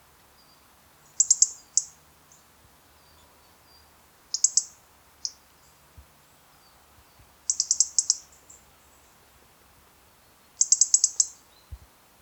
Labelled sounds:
European Robin (Erithacus rubecula)
- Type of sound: alarm call
- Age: adult
- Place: Greifswald, Mecklenburg-Vorpommern, Neuer Friedhof, Germany
- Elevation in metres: 0
- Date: 2020-10-31 12:30
- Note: Bird was sitting in a conifer about 10m in front of me and 3m over ground when noticed me. MP3: HP 1000Hz 12 dB, NR 12dB